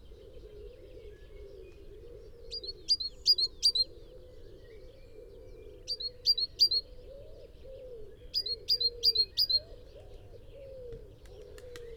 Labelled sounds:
Great Tit (Parus major)